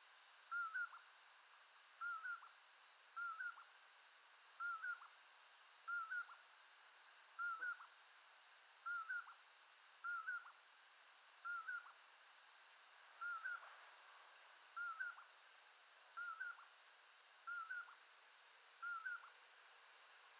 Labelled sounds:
Common Poorwill (Phalaenoptilus nuttallii)
- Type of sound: song